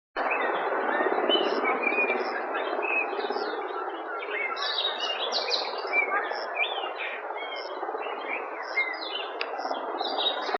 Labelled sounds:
Miombo Rock Thrush (Monticola angolensis)
- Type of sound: song
- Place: Ruhengeri, Rwanda
- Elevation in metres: 1850
- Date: 2010-02-12 11:00